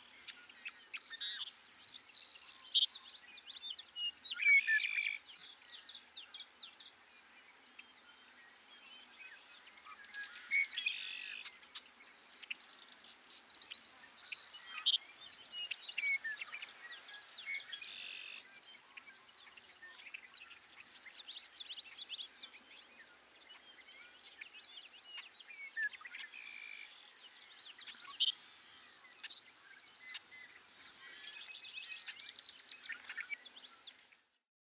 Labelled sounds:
Savannah Sparrow (Passerculus sandwichensis)
- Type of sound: song